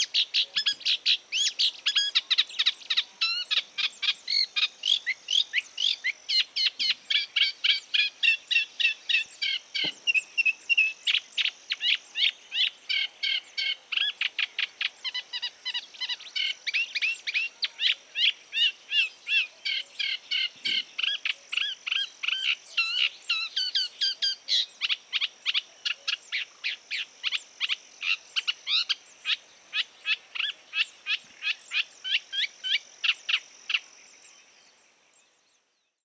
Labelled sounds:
Eurasian Reed Warbler (Acrocephalus scirpaceus)
- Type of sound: song